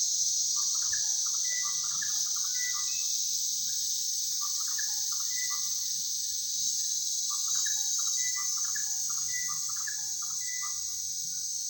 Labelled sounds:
Song Wren (Cyphorhinus phaeocephalus)
- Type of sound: song
- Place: Pipeline Road, Soberania National Park, Panama
- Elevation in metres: 70
- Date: 2020-07-07 08:15